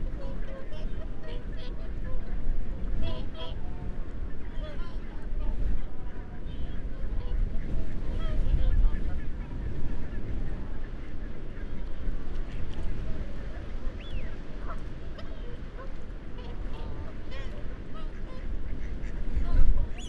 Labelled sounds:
Whooper Swan (Cygnus cygnus)